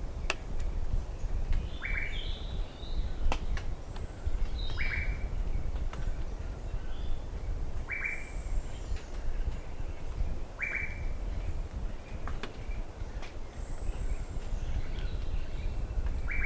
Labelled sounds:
Schwartz's Antthrush (Chamaeza turdina)
- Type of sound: call